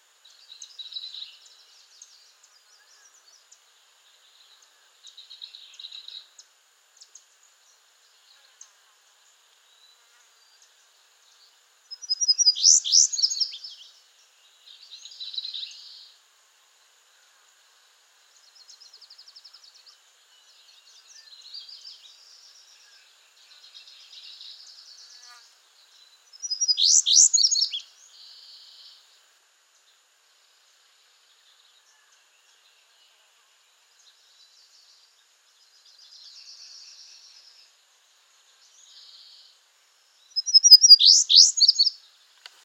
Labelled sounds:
Indigo Bunting (Passerina cyanea)
- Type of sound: song